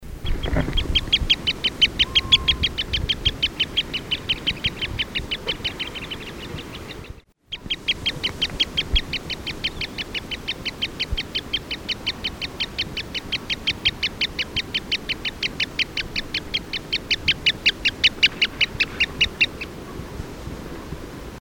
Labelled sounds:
Slender-billed Miner (Geositta tenuirostris)
- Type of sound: flight song
- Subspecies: kalimayae
- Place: Cotopaxi: above Angamarca, Ecuador
- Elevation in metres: 3450
- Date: 1992-08-18